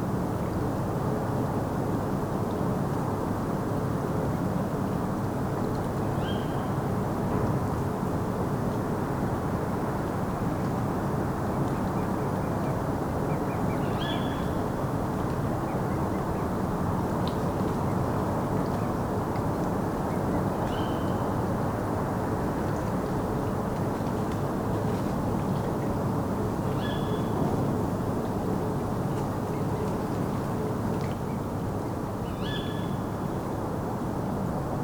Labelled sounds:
Tawny Owl (Strix aluco)
- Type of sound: flight call